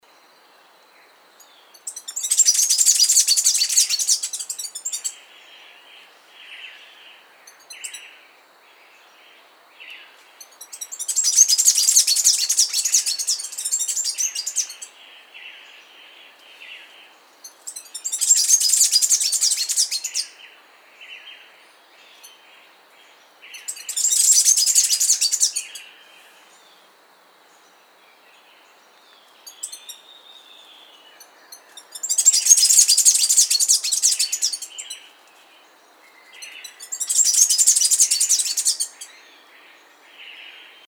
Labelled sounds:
Black-eared Hemispingus (Sphenopsis melanotis)
- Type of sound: song
- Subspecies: castaneicollis
- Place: Miguelito Pipeline Rd., Cochabamba dept., Bolivia
- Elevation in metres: 1700
- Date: 2013-09-15 08:00
- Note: Response to playback from a pair in dense bamboo at road edge, perched between 2-5m up